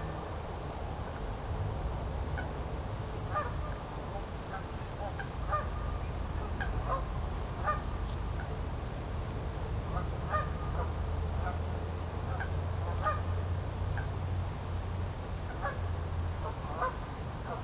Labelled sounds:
Canada Goose (Branta canadensis)